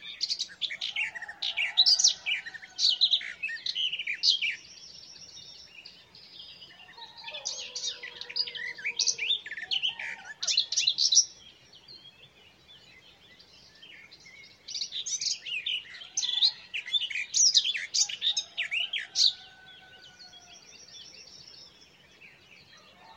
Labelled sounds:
Garden Warbler (Sylvia borin)
- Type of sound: song